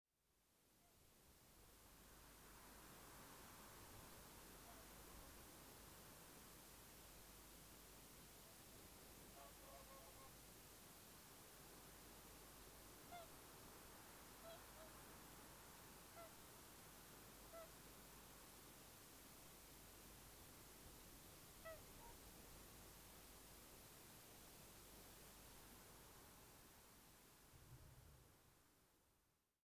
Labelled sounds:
Whooper Swan (Cygnus cygnus)
- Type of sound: nocturnal flight call
- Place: Rùm, Highland Council, Scotland, United Kingdom
- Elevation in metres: 10
- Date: 2023-04-08 04:13